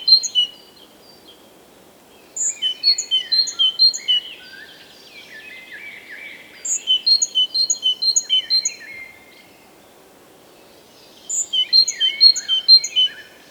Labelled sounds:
Great Tit (Parus major)
- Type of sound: song